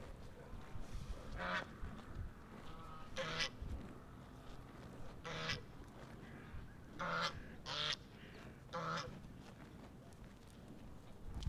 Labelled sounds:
Swan Goose (Anser cygnoides)
- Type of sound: call
- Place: Kızııırmak Delta, Turkey
- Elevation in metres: 0
- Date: 2018-03-13 14:30
- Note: A recently introduced domestic species in Turkey